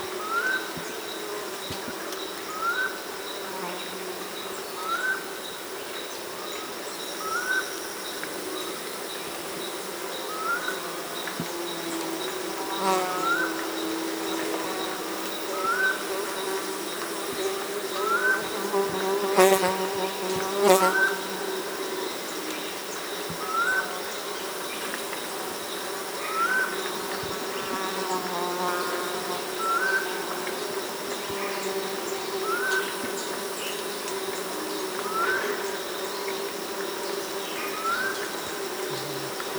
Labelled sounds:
White-faced Nunbird (Hapaloptila castanea)
- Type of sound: call